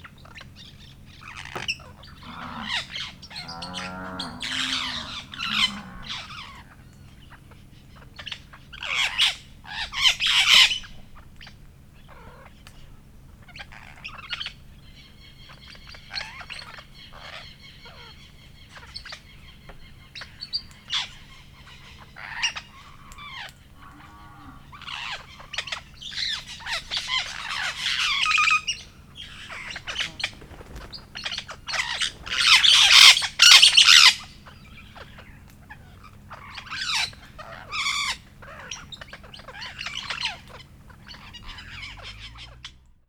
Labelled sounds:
White-fronted Amazon (Amazona albifrons)
- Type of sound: call